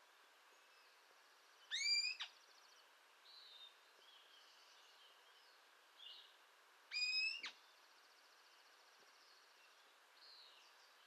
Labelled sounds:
Eared Quetzal (Euptilotis neoxenus)